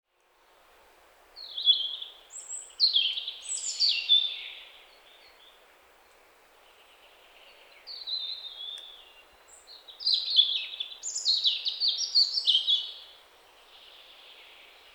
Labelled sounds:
European Robin (Erithacus rubecula)
- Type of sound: song
- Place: Gmina Iłowo-Osada (near Iłowo-Osada), działdowski, warmińsko-mazurskie, Poland
- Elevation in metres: 170
- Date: 2015-06-10 09:30